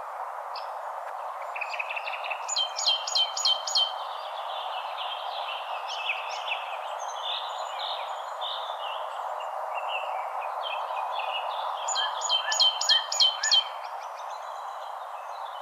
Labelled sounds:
Great Tit (Parus major)